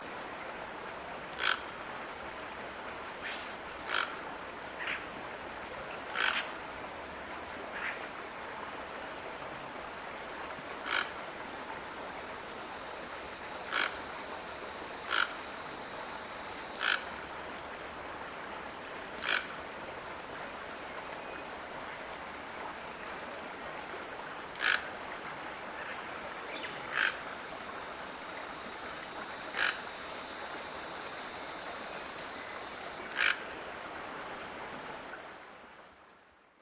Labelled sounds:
Toco Toucan (Ramphastos toco)
- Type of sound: call
- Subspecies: albogularis
- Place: Garganta del Diablo Trail, NP Iguazu, Missiones, Argentina
- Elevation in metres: 190
- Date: 2017-10-31 15:00